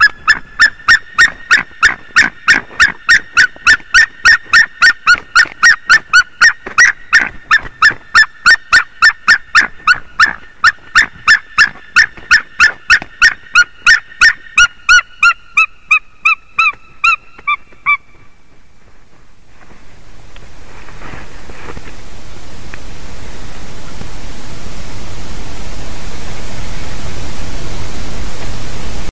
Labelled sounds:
White-tailed Eagle (Haliaeetus albicilla)
- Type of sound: song